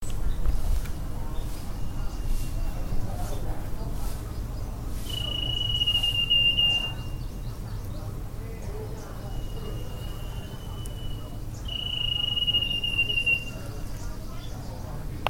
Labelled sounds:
Dark-backed Sibia (Heterophasia melanoleuca)
- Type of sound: song
- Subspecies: unknown
- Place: Doi Inthanon National Park, near summit, Thailand
- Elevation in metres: 2565
- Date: 2015-02-24 09:30